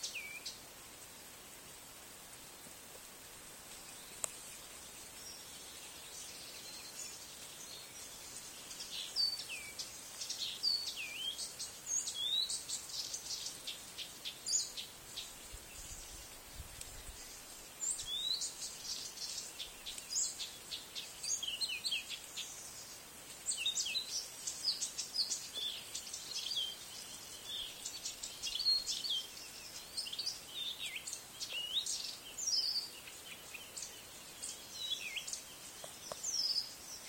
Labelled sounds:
Blyth's Reed Warbler (Acrocephalus dumetorum)
- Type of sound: song